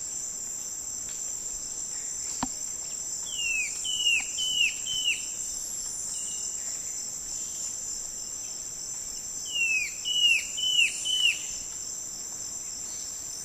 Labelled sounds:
Slate-colored Antbird (Myrmelastes schistaceus)
- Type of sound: song